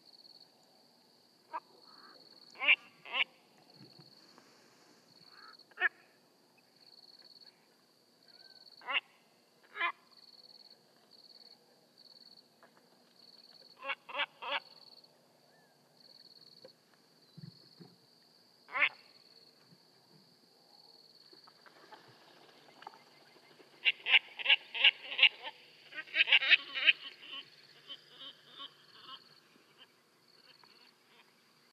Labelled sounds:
White-faced Ibis (Plegadis chihi)
- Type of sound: call